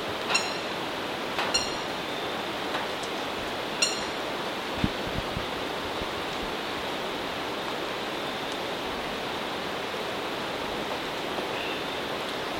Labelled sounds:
Fire-tufted Barbet (Psilopogon pyrolophus)
- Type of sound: call